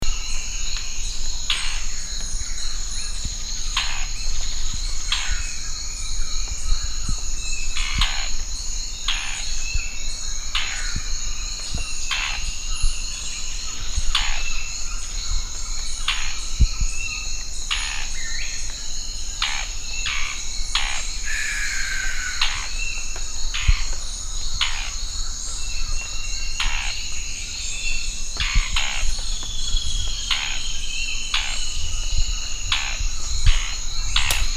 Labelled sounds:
Buff-throated Foliage-gleaner (Automolus ochrolaemus)
- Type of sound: call
- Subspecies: auricularis
- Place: Fazenda Santa Rita, Juruena, Mato Grosso, Brazil
- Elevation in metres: 260
- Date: 2012-01-21 07:57